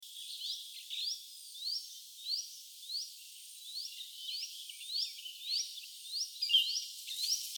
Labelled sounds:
Grey-chinned Sunbird (Anthreptes tephrolaemus)
- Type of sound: call
- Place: Rondo Retreat (Lower garden), Kakamega Forest, Kenya
- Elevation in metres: 1600
- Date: 2016-11-14 07:30
- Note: Frequencies below 3000Hz filtered out